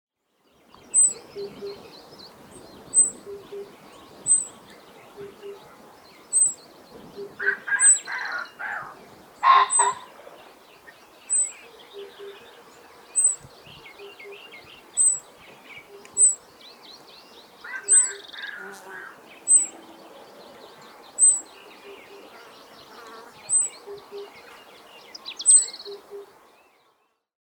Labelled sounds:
Himalayan Cuckoo (Cuculus saturatus)
- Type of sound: song
- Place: Laoyugou, Beijing, Beijing Shi, China
- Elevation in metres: 1350
- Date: 2020-05-29 08:00
- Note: Typical song of this species in this area. Three notes in a strophe, with the first note slightly higher-pitched but in lower volume - sometimes even almost inaudible/absent!